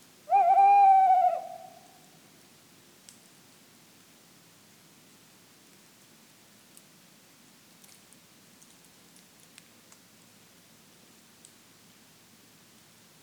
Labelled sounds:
Tawny Owl (Strix aluco)
- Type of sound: song